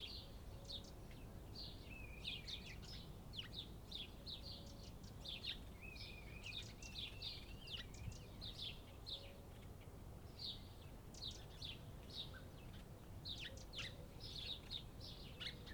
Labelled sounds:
House Sparrow (Passer domesticus)
- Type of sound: call
- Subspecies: domesticus
- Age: adult
- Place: Holy Island, Northumberland, England, United Kingdom
- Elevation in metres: 10
- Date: 2024-02-24 09:30
- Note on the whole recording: House sparrow call ... from time edited unattended extended recording ... background noise ... voices ... dog walker